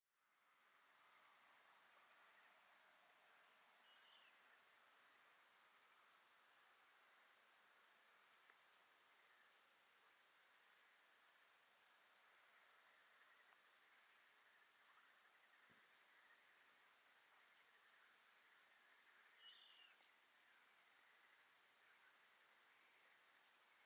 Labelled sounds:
Water Rail (Rallus aquaticus)
- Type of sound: nocturnal flight call
- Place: Chiché, Deux-Sèvres, Nouvelle-Aquitaine, France
- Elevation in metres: 140
- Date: 2020-06-18 02:38
- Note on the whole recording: Recorded with Olympus LS-P4 and Primo EM-172 microphones Filters used High-pass filter Hz -12dB, fade in, fade out